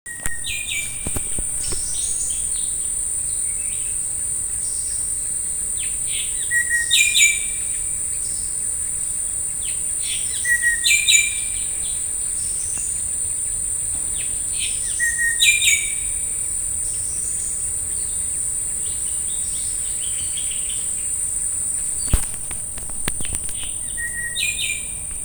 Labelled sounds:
Lesser Racket-tailed Drongo (Dicrurus remifer)
- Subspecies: tectirostris
- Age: adult
- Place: Garbhanga Forest Reserve, Guwahati, Kamrup, Assam, India
- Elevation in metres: 120
- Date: 2020-10-29 11:00